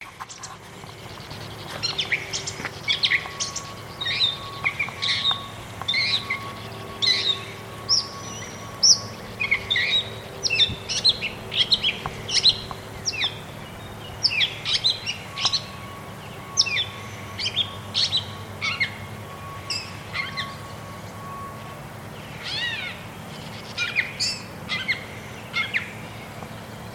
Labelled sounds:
Grey Catbird (Dumetella carolinensis)
- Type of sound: song
- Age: adult
- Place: Warnimont Park (near Cudahy), Milwaukee County, Wisconsin, United States
- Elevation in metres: 220
- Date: 2022-05-18 11:00
- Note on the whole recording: Bird singing loudly along brushy edge of parking lot